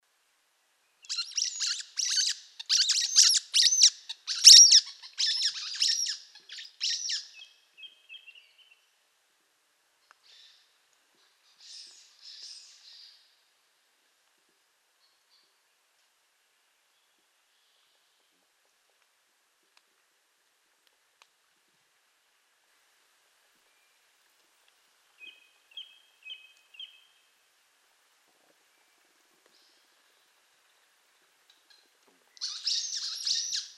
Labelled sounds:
Sulphur-bellied Flycatcher (Myiodynastes luteiventris)
- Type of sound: call, song
- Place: Rancho Santa Barbara, Sonora, Mexico
- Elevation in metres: 1200
- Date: 2018-05-13 06:45
- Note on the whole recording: interaction calls; a few song phrases at the end